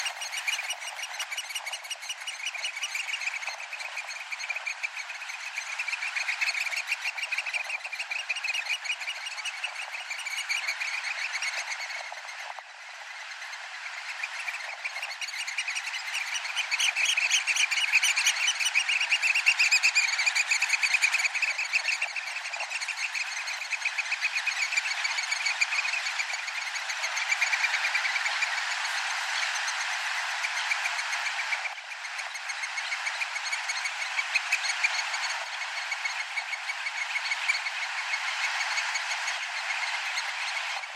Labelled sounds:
African Oystercatcher (Haematopus moquini)
- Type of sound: call
- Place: Port Elizabeth, Port Elizabeth, Eastern Cape, South Africa
- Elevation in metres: 0
- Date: 2019-02-20 10:30